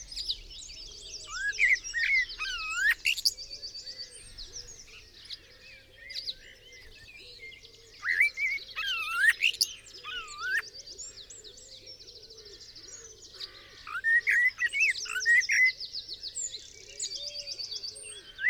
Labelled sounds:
Common Blackbird (Turdus merula)